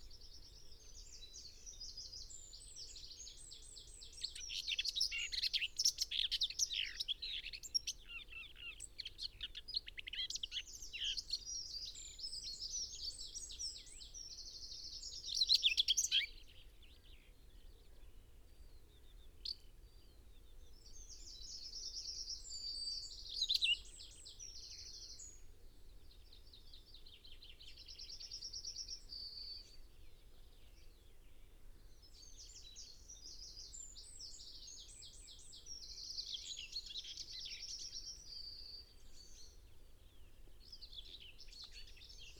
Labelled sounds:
Common Whitethroat (Curruca communis)